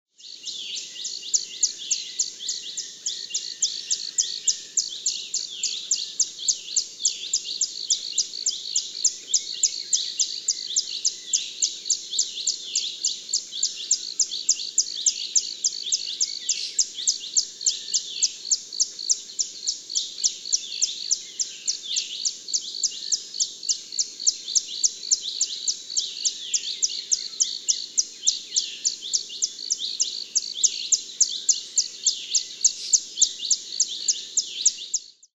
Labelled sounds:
Temminck's Sunbird (Aethopyga temminckii)